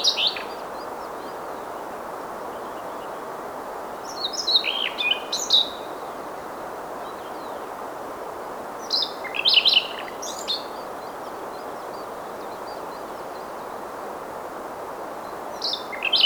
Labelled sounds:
Siberian Rubythroat (Calliope calliope)
- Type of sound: song